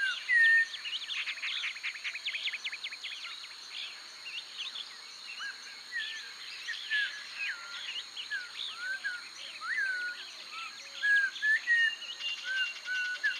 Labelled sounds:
Audubon's Oriole (Icterus graduacauda)
- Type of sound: song